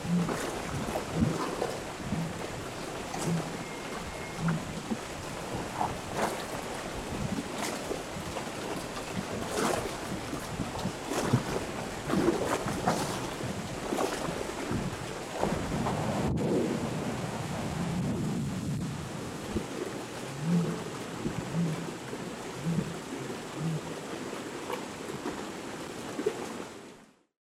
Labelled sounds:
Victoria Crowned Pigeon (Goura victoria)
- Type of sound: call